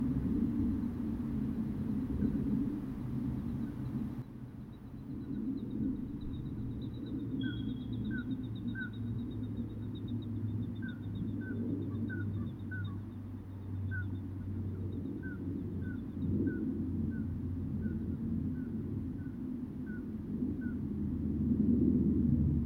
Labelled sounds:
Common Scoter (Melanitta nigra)
- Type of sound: nocturnal flight call
- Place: Trédrez-Locquémeau, Côtes-d'Armor, Bretagne, France
- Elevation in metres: 10
- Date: 2020-03-22 02:30